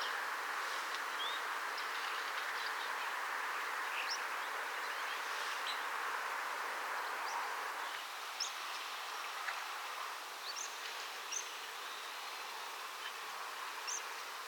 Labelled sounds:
Water Pipit (Anthus spinoletta)
- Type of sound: flight call